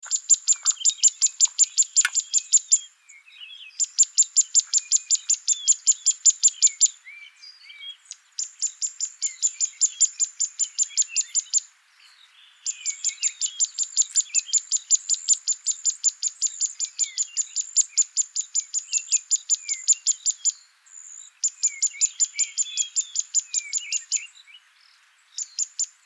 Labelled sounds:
Tawny-flanked Prinia (Prinia subflava)
- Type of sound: song
- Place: Wakkerstroom area, Kwazulu-Natal, South Africa
- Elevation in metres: 1800
- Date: 2018-12-22 09:28